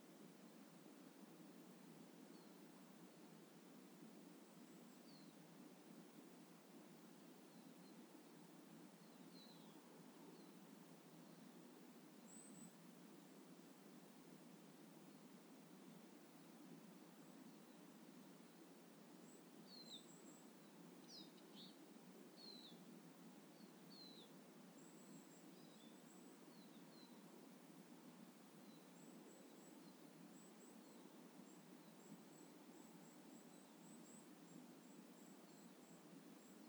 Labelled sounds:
Eurasian Siskin (Spinus spinus)
- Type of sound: call
- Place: Bobingen / Schwettinger -in Bayern, Germany
- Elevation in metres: 516
- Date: 2020-11-01